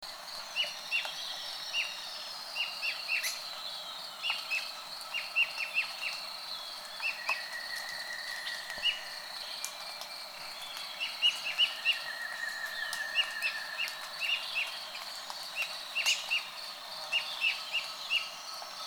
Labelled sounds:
Ferruginous Antbird (Drymophila ferruginea)
- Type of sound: call
- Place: São Miguel Arcanjo, São Paulo, Brazil
- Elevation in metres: 800
- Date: 2016-10-06 07:00
- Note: FCF2013 - Fonoteca Casa da Floresta